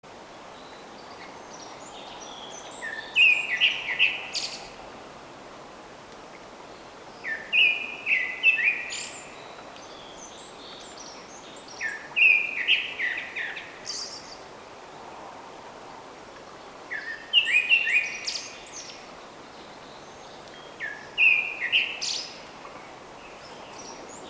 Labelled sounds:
Grey-backed Thrush (Turdus hortulorum)
- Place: Mikhaylovskiy rayon, Primorskiy kray 260 song, full song: part, Russian Federation
- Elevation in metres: 4
- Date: 2015-04-27 08:00